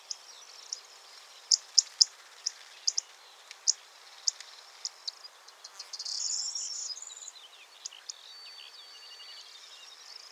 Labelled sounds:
Corn Bunting (Emberiza calandra)
- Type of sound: flight call, "plik", birds chasing each other
- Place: Chavenay, Yvelines, Île-de-France, France
- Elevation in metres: 130
- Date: 2020-05-08 09:00